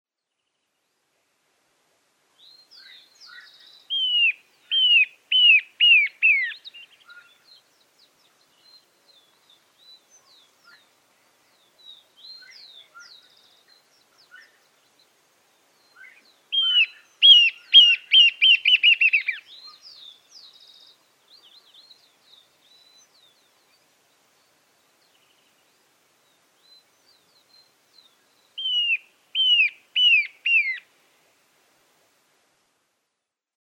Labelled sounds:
Narrow-billed Woodcreeper (Lepidocolaptes angustirostris)
- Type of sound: song
- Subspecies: praedatus
- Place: Estancia El Potrero (La Zanja), Gualeguaychu, Entre Rios, Argentina